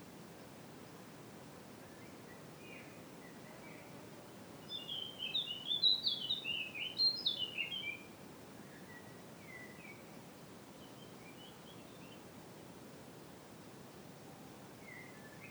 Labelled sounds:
Eurasian Blackcap (Sylvia atricapilla)